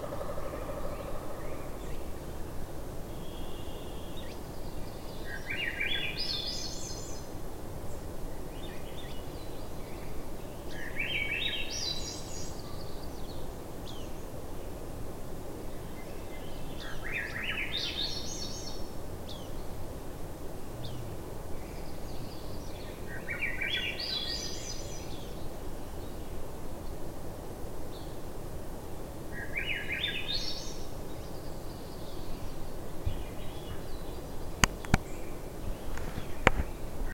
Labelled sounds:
Swainson's Thrush (Catharus ustulatus)
- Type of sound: song